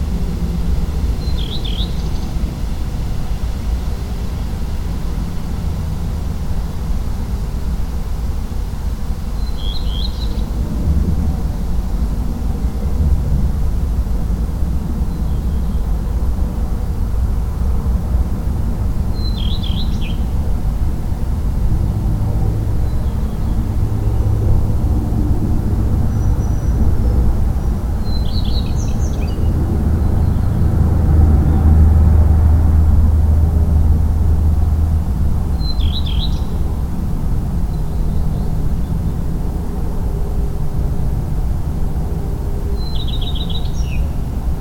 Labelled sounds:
Common Redstart (Phoenicurus phoenicurus)
- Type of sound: song